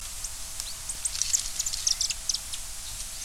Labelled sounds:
Shrike-like Tanager (Neothraupis fasciata)
- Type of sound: call
- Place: Chapada dos Guimaraes, Mato Grosso, Brazil
- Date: 2005-07-19 16:30
- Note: ID certainty 100%. (Archiv. tape 371 side B track 22 seq. B)